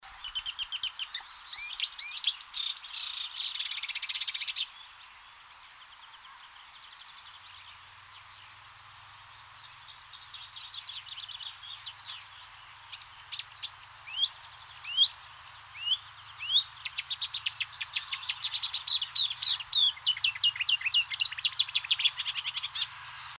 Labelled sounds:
Marsh Warbler (Acrocephalus palustris)
- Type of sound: song
- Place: Gemeinde Walchsee (near Walchsee), Kufstein, Tirol, Austria
- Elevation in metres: 650
- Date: 2017-06-16 10:00